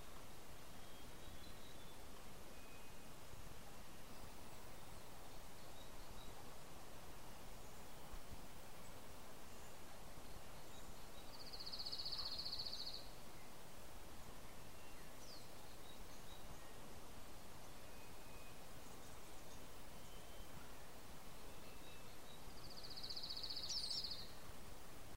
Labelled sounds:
Pine Warbler (Setophaga pinus)
- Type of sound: song